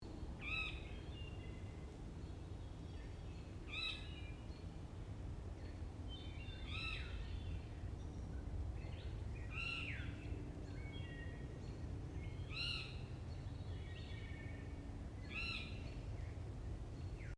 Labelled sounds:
Veery (Catharus fuscescens)
- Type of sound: alarm call, call
- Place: New York (near Millbrook), Dutchess County, New York, United States
- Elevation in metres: 140
- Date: 2013-07-03 21:00